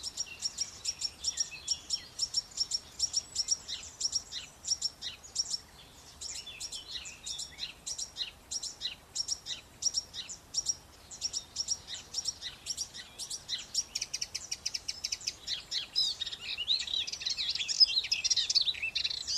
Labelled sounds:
Melodious Warbler (Hippolais polyglotta)